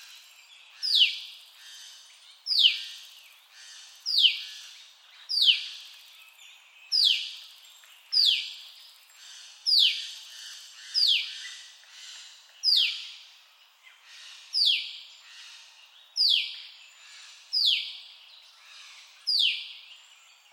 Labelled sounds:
Blackish Cuckooshrike (Edolisoma coerulescens)
- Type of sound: call